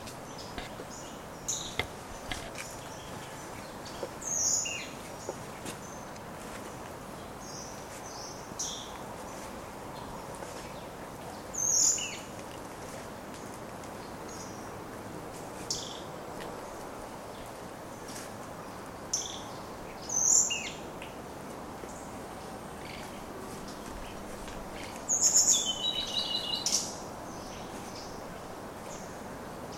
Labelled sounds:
Blue-throated Blue Flycatcher (Cyornis rubeculoides)
- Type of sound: call
- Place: Doi Inthanon National Park, KM 13, Thailand
- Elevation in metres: 550
- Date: 2013-11-29 12:00